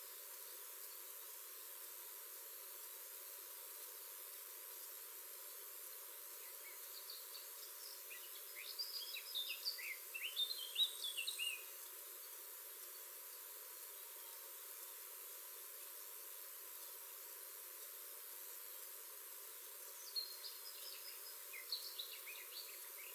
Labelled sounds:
Eurasian Blackcap (Sylvia atricapilla)
- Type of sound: song